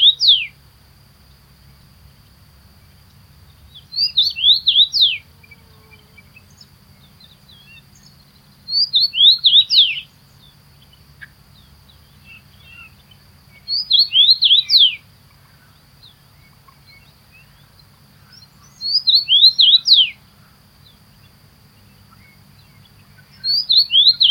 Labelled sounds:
Common Rosefinch (Carpodacus erythrinus)
- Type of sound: song